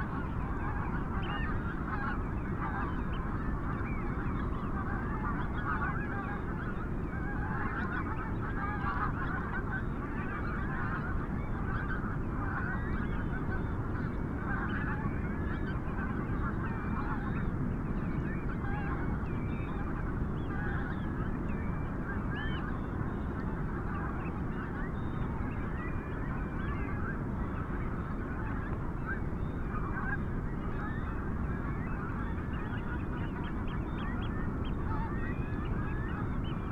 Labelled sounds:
Pink-footed Goose (Anser brachyrhynchus)